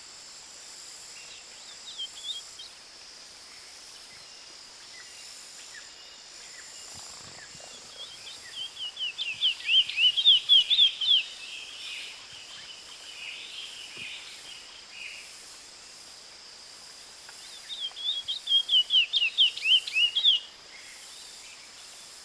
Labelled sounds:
Thick-billed Seed Finch (Sporophila funerea)
- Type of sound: song